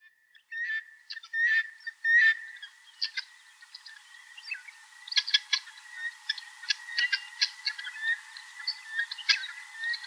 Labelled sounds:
Helmeted Guineafowl (Numida meleagris)
- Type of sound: call
- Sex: female, male
- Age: adult
- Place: City of Matlosana (near Hartbeesfontein), Southern DC, North West, South Africa
- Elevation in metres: 1500
- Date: 2021-08-22 09:00
- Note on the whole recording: Large flock of birds clucking and calling as they foraged in short grass between scattered thorn trees